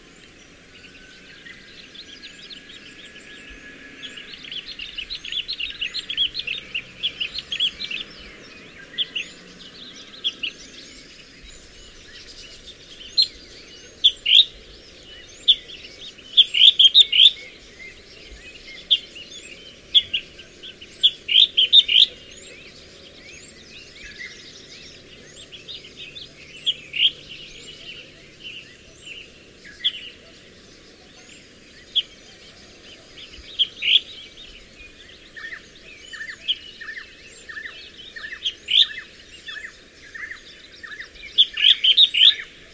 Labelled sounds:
Collared Finchbill (Spizixos semitorques)